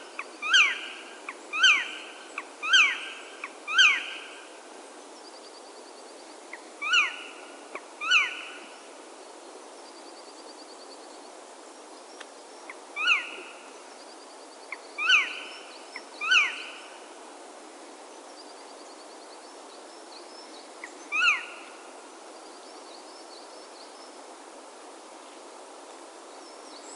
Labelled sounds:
Black Woodpecker (Dryocopus martius)
- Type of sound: call